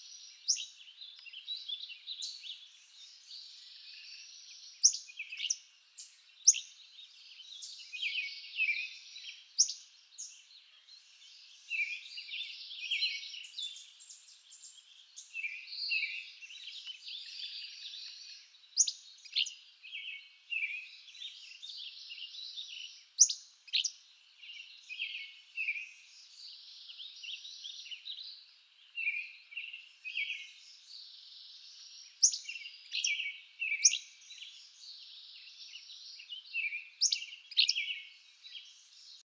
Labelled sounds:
Hammond's Flycatcher (Empidonax hammondii)